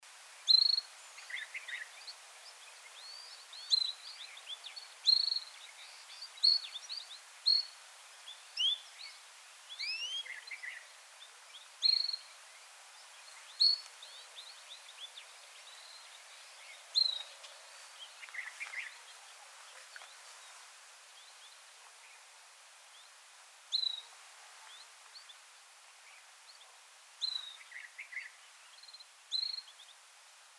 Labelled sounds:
Yemen Linnet (Linaria yemenensis)
- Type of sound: call
- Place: Tanomah, Aseer Province, Saudi Arabia
- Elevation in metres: 2300
- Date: 2014-01-25 06:30